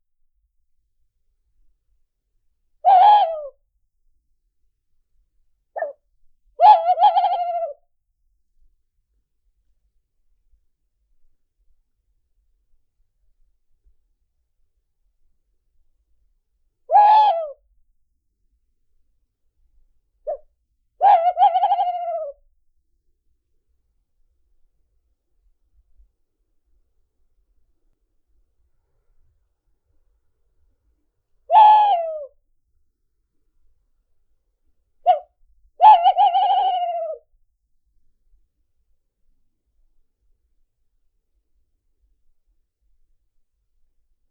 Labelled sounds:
Tawny Owl (Strix aluco)
- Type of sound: song
- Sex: male
- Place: La Roche-l'Abeille, Haute-Vienne, Nouvelle-Aquitaine, France
- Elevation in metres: 460
- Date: 2018-12-25 23:30